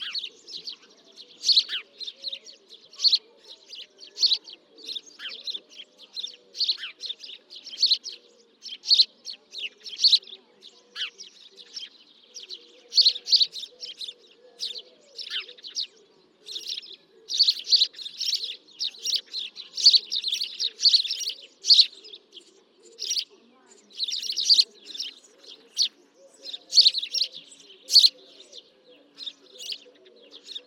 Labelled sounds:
House Sparrow (Passer domesticus)